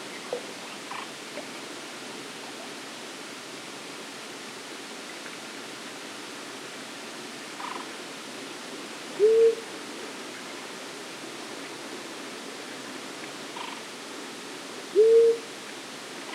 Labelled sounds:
Little Buttonquail (Turnix velox)
- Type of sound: song